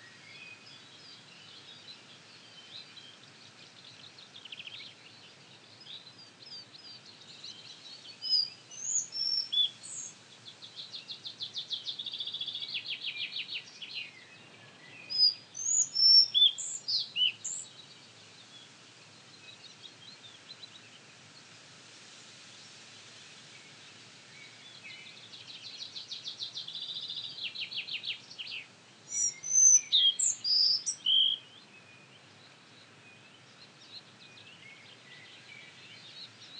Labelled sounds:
Collared Flycatcher (Ficedula albicollis)
- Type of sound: song